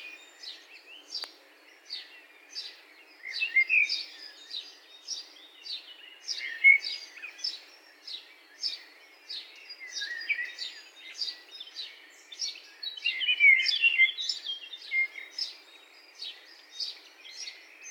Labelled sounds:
House Sparrow (Passer domesticus)